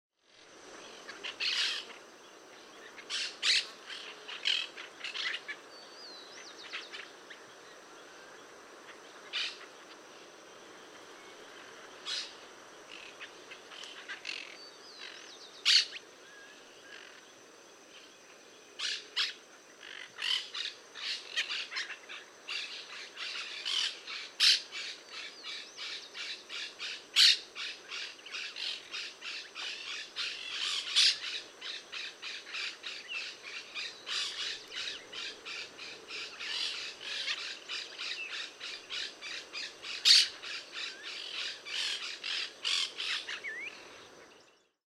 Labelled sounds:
Monk Parakeet (Myiopsitta monachus)
- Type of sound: call
- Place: Miramar west side, Córdoba, Argentina
- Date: 2013-10-27 17:00